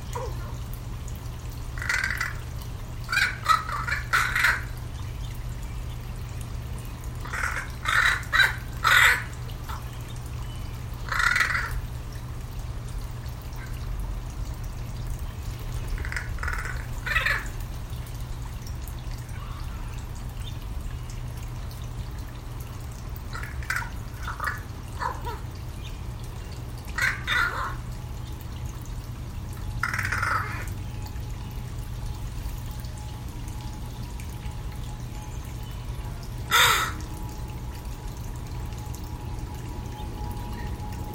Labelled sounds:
American Crow (Corvus brachyrhynchos)
- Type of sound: alarm call